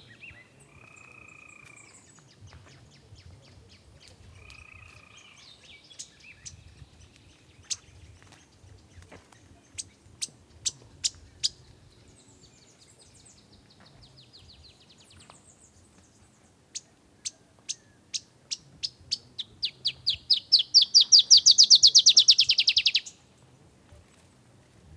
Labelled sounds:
Black-crested Warbler (Myiothlypis nigrocristata)